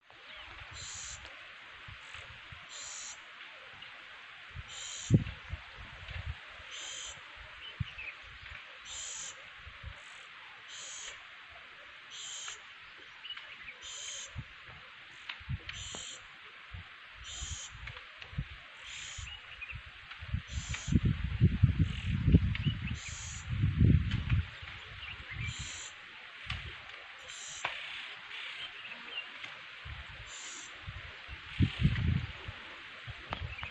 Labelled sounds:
Pale Flycatcher (Melaenornis pallidus)
- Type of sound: call
- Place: Mandegee farm, oloitoktok, Kenya
- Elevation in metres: 1500
- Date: 2022-05-18 11:14